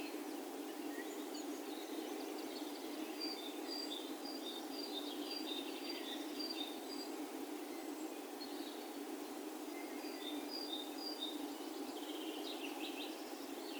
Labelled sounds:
European Robin (Erithacus rubecula)
- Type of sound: song